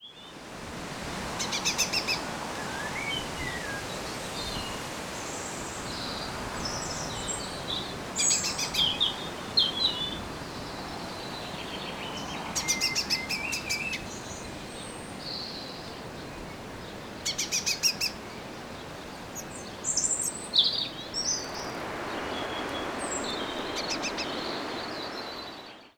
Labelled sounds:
Common Chaffinch (Fringilla coelebs)
- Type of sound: call
- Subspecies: moreletti
- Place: Azores, Portugal
- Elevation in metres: 420
- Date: 2015-07-02 13:00